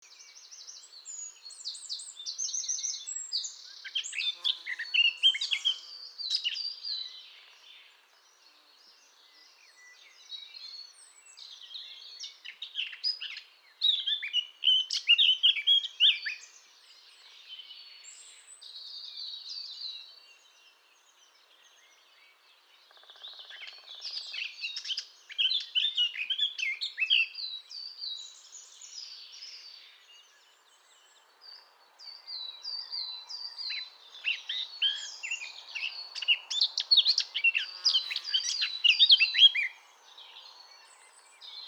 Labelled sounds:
Eurasian Blackcap (Sylvia atricapilla)
- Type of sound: song
- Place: La Piarre, Hautes-Alpes, Provence-Alpes-Côte d'Azur, France
- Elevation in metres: 1200
- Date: 2013-04-18 09:30